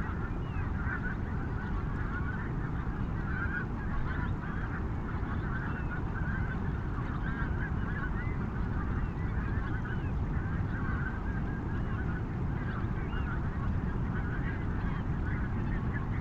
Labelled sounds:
Pink-footed Goose (Anser brachyrhynchus)